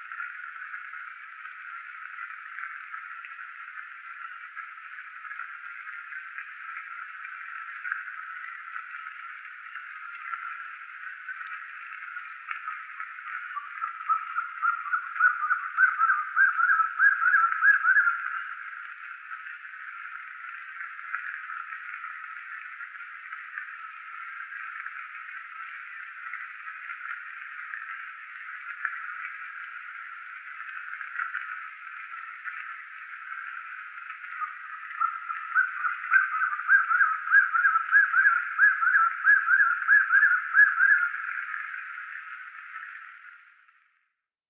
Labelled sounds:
Lyre-tailed Nightjar (Uropsalis lyra)
- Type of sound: song